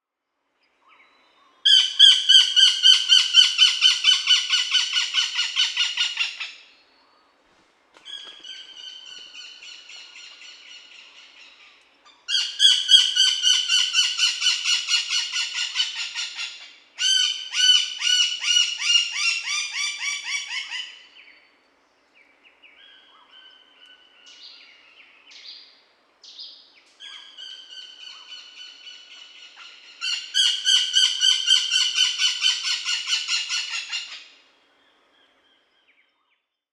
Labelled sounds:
Bay Woodpecker (Blythipicus pyrrhotis)
- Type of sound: song
- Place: Doi Pha Hom Pok National Park (Doi Lang East), Thailand
- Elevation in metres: 1800
- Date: 2016-03-05 08:30
- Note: Several birds calling